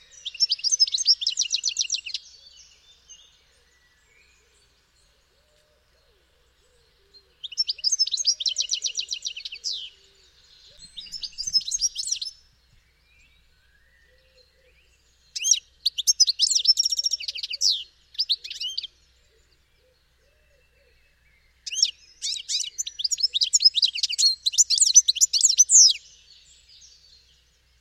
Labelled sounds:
European Goldfinch (Carduelis carduelis)
- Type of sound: call